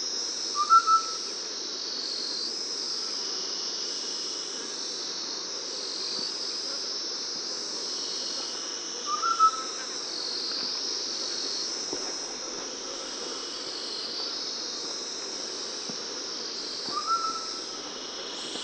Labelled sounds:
Streak-breasted Scimitar Babbler (Pomatorhinus ruficollis)
- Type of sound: call